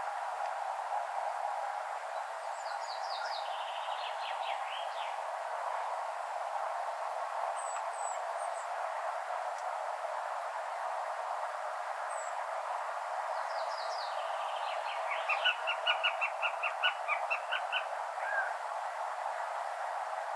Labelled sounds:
Eurasian Jay (Garrulus glandarius)
- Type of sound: call